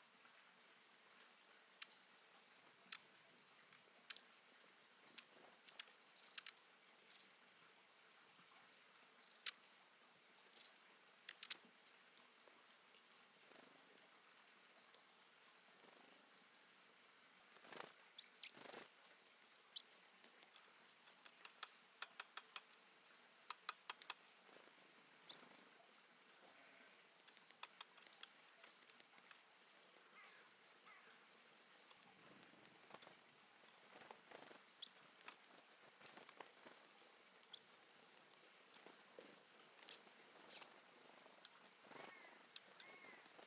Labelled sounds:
Long-tailed Tit (Aegithalos caudatus)